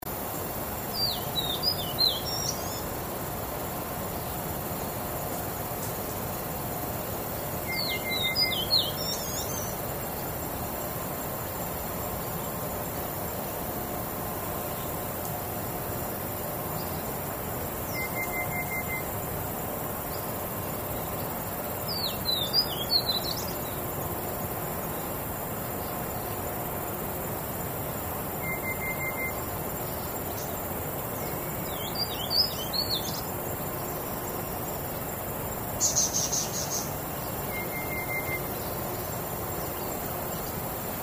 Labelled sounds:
Grey-cheeked Fulvetta (Alcippe morrisonia)
- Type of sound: song
- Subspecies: morrisonia
- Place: Fongde Village, Shanshang Township, Tainan County, Taiwan
- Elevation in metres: 40
- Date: 2013-07-02 08:45